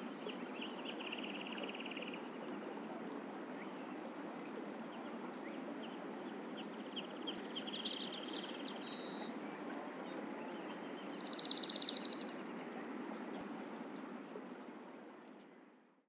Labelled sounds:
Northern Parula (Setophaga americana)
- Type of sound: song